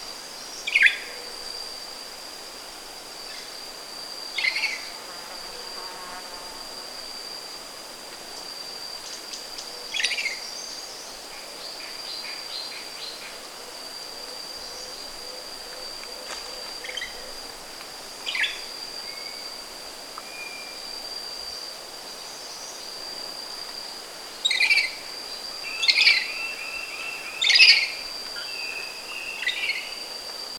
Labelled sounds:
Yellow-bibbed Lory (Lorius chlorocercus)
- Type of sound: call